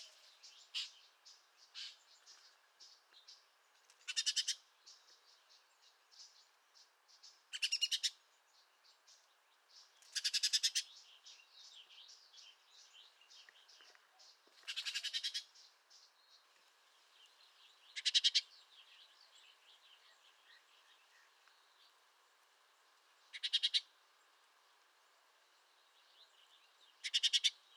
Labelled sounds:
Bullock's Oriole (Icterus bullockii)
- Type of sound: begging call